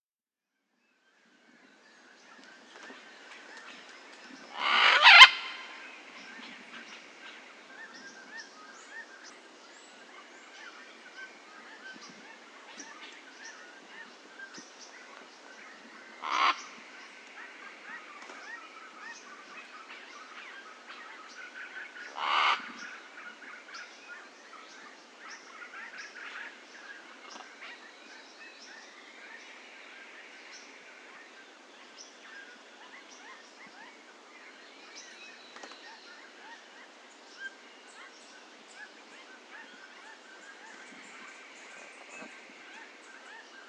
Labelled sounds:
Red-and-green Macaw (Ara chloropterus)
- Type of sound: call
- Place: Cocha Camungo, Madre de Dios, Peru
- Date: 2009-07-25 08:00
- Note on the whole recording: ID certainty 100%. (Archiv. tape 544 side A track 76 seq. A)